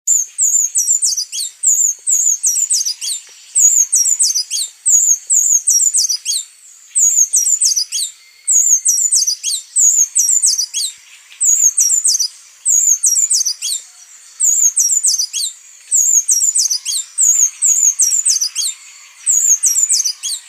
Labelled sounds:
Little Hermit (Phaethornis longuemareus)
- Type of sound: lekking
- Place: Caño Colorado, Monagas, Venezuela
- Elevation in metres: 20
- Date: 2009-03-17